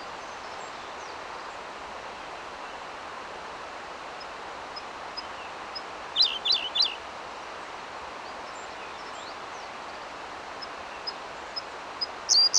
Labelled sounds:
Siberian Blue Robin (Larvivora cyane)
- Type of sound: song